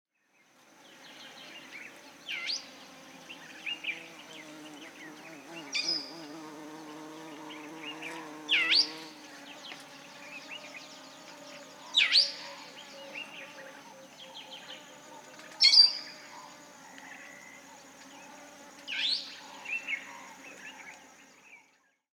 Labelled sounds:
Meyer's Parrot (Poicephalus meyeri)
- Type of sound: call
- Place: Kafue National Park, Zambia
- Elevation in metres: 1100
- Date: 2023-08-26 07:30